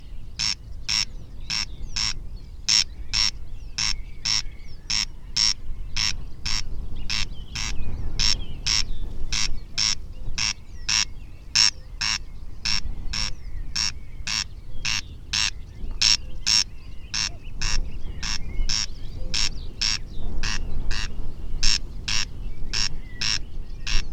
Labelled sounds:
Corn Crake (Crex crex)
- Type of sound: song
- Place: Argyll and Bute, Scotland, United Kingdom
- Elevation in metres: 10
- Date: 2018-05-25 04:16
- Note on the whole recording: Corn crake song ... RSPB Loch Gruinart ... not filtered ... SASS used as a frontline mic ... background noise